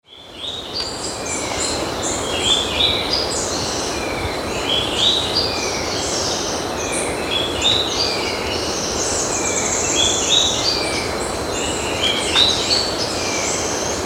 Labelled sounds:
Grey-throated Leaftosser (Sclerurus albigularis)
- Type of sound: call, song
- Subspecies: zamorae
- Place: Napo: 3 km NW Guagua Sumaco, Ecuador
- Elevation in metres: 1260
- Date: 2002-02-18 07:40